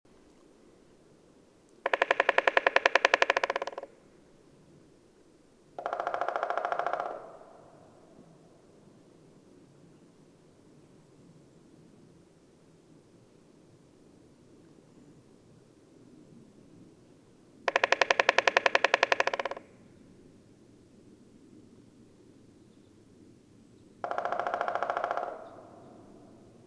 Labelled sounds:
Eurasian Three-toed Woodpecker (Picoides tridactylus)
- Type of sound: drumming
- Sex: male
- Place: Tivedens National Park, Västergötland, Sweden
- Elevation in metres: 170
- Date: 2013-10-06 08:14
- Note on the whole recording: Two birds drumming. Authentic break between drum estimates. No connecting cut. Same bird as XC153235